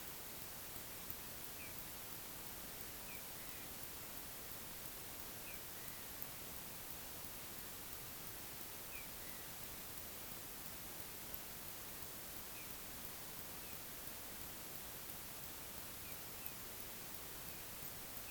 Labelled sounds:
Eurasian Bullfinch (Pyrrhula pyrrhula)